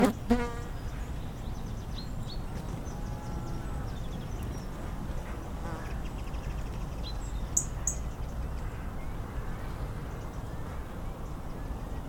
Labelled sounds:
European Robin (Erithacus rubecula)
- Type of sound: call, song
- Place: Ballymoney, Wexford, County Wexford, Ireland
- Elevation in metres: 40
- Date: 2022-08-25 09:00